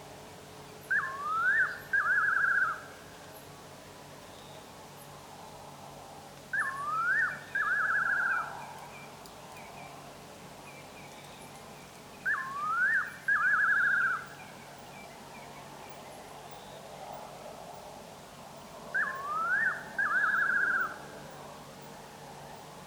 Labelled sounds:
Fiery-necked Nightjar (Caprimulgus pectoralis)
- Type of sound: call